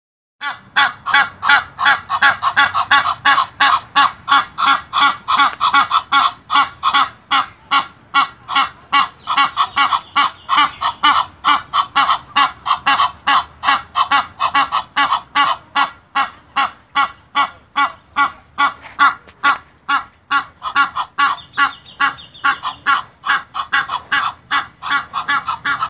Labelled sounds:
Egyptian Goose (Alopochen aegyptiaca)
- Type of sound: alarm call
- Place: Mission Viejo, Orange County, California, United States
- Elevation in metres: 220
- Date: 2015-02-10 17:00
- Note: This is two Egyptian Geese just off the beachhead at Mission Viejo Lake in southern California. There is one dominant one the other is somewhat in the background and offers a more distinguishable softer call/alarm though not as frequent. Initially, they flew directly in front of us with a loud alarming call. I opted to follow them around though the bird apps iBird Pro and Birdseye did not have any sounds associated with these geese. It was at this point I created this recording